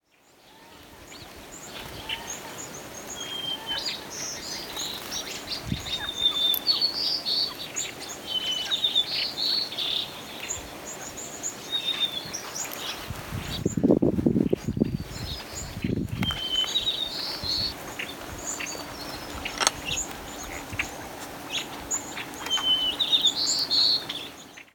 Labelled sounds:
White-crowned Sparrow (Zonotrichia leucophrys)
- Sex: male
- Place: Bosque del Apache NWR, Socorro Co., NM. Visitors Center, United States
- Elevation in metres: 1400
- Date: 2021-01-14 10:30
- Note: natural vocalization from a feeder